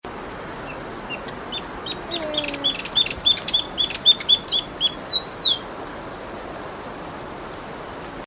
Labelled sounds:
Des Murs's Wiretail (Sylviorthorhynchus desmurii)
- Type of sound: song
- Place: Parque Nacional Chiloe, Chiloe, X Región, Chile
- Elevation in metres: 10
- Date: 2016-12-31 13:00
- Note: In patch of small, scraggly trees within chaparral-type habitat near coast, about 15ft away. Amplified and 96hz high pass filter with Audacity. Rufous-collared Sparrow sings at end